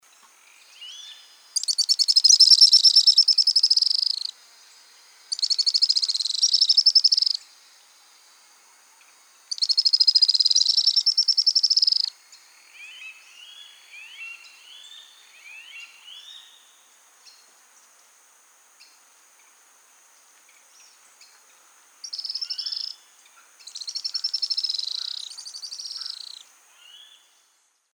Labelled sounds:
Araucaria Tit-Spinetail (Leptasthenura setaria)
- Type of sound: duet, song
- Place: Brazil Campos do Jordão, SP, Brazil
- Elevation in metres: 1700
- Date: 2002-04-02 13:05